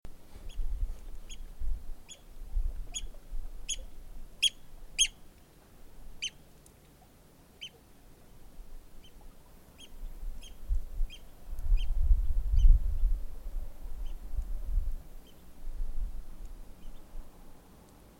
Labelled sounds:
Eurasian Oystercatcher (Haematopus ostralegus)
- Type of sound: alarm call
- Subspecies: ostralegus
- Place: Tarbert, Isle of Harris, Scotland, United Kingdom
- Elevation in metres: 5
- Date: 2006-08-09